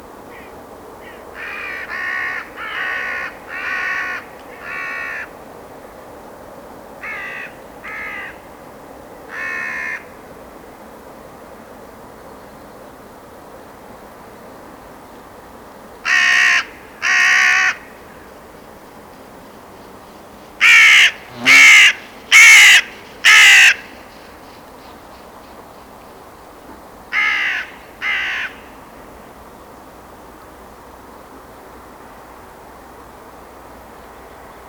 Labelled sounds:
Carrion Crow (Corvus corone)
- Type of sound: call
- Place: Davron, Yvelines, Île-de-France, France
- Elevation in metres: 110
- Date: 2021-09-11 07:30